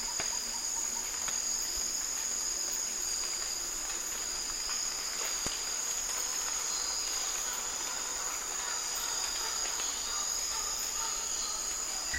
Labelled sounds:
Dusky Megapode (Megapodius freycinet)
- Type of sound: alarm call